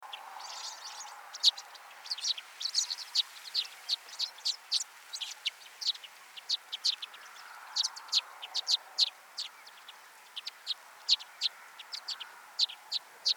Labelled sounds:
Long-tailed Widowbird (Euplectes progne)
- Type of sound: call
- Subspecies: delacouri
- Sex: male
- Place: Wakkerstroom Marsh, Pixley Ka Seme Local Municipality, Eastvaal District Council, Mpumalanga, South Africa
- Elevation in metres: 1800
- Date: 2019-11-03 17:05